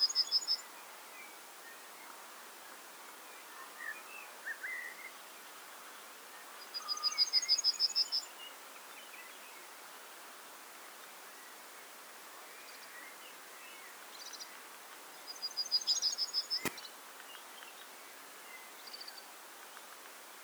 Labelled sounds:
Yellowhammer (Emberiza citrinella)
- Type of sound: song